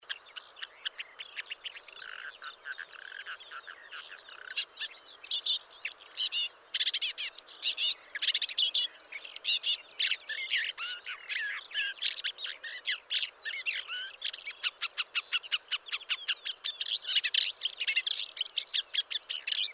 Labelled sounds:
Woodchat Shrike (Lanius senator)
- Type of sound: song
- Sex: male
- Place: Collet blanc, Ulldemolins, Priorat, Catalunya, Spain
- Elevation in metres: 750
- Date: 2019-04-17 09:00
- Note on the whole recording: Perched on a tree. Probably same bird as XC470060